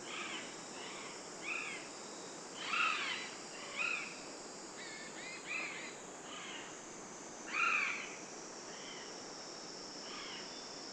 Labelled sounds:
Lidth's Jay (Garrulus lidthi)
- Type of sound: call